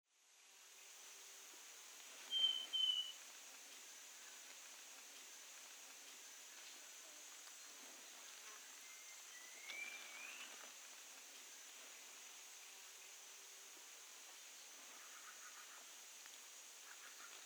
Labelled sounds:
Green Hylia (Hylia prasina)
- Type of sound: song
- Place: Sempaya, Semuliki National Park, Bundibugyo, Western Region, Uganda
- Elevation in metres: 700
- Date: 2015-03-08 10:46